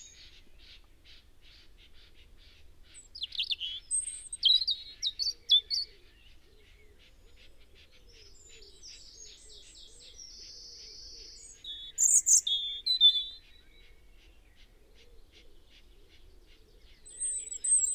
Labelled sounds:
European Robin (Erithacus rubecula)
- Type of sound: song